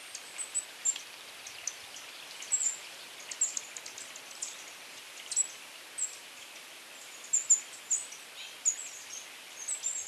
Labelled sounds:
Thorn-tailed Rayadito (Aphrastura spinicauda)
- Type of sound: call